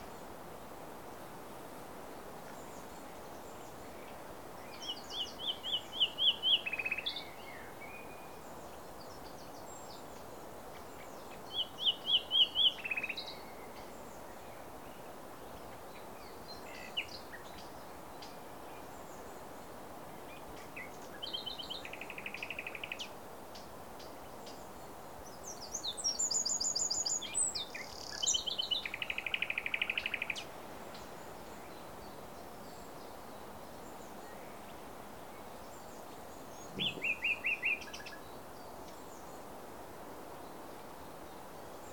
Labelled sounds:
Common Nightingale (Luscinia megarhynchos)
- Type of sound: song